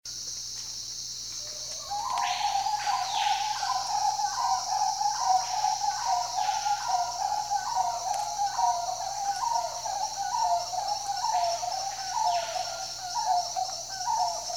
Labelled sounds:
Marbled Wood Quail (Odontophorus gujanensis)
- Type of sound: duet, song
- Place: Sacha Lodge, Sucumbios, Ecuador
- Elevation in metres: 250
- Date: 2006-08-07 08:40
- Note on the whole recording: Response to playback (of recording by TAParker) by unseen pair (followed by a more distant pair)) in dense understory of humid transitional forest